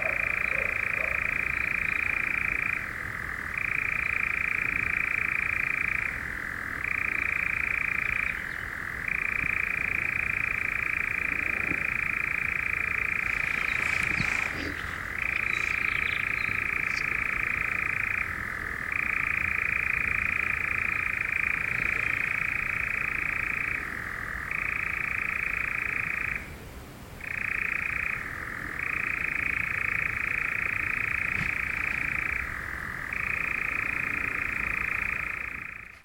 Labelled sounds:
European Nightjar (Caprimulgus europaeus)
- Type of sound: song